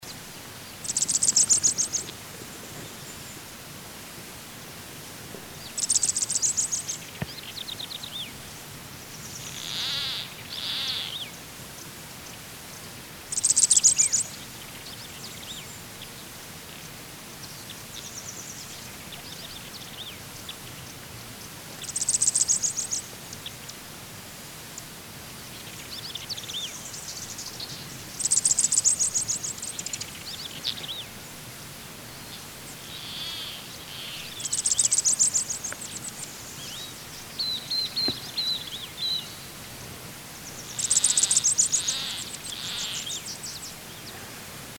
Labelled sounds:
Rusty Flowerpiercer (Diglossa sittoides)
- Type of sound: song
- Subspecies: sittoides
- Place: Salta: Finca El Candado, Argentina
- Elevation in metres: 2920
- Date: 2012-11-11 07:05